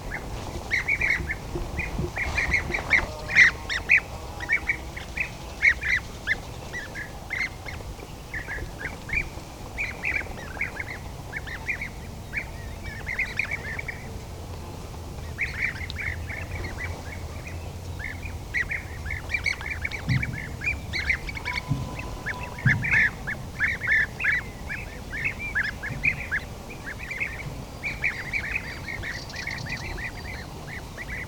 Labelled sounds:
European Bee-eater (Merops apiaster)
- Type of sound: flight call